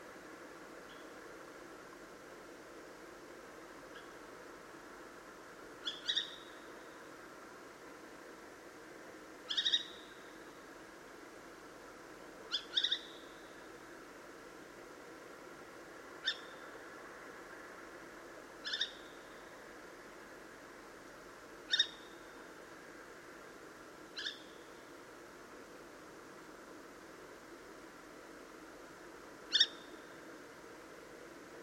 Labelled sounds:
Northern Hawk-Owl (Surnia ulula)
- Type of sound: call, flight call, vit-vit-calls
- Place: Straumsbukta SNI, Norway
- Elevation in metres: 10
- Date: 2013-09-26 05:00